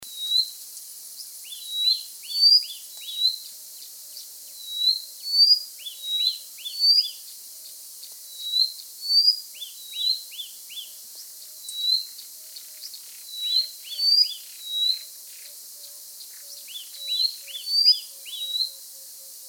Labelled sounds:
Eastern Black-headed Batis (Batis minor)
- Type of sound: song
- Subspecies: suahelica
- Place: Arabuko-Sokoke Forest, Kenya
- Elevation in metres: 60
- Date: 2018-12-05 10:48